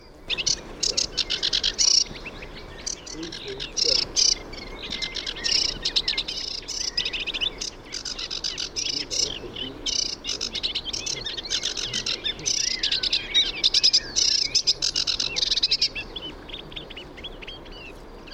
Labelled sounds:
Sedge Warbler (Acrocephalus schoenobaenus)
- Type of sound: song
- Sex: male
- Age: adult
- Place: Södra lundsjön, Ottenby, Sweden
- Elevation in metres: 0
- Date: 2021-05-11 10:00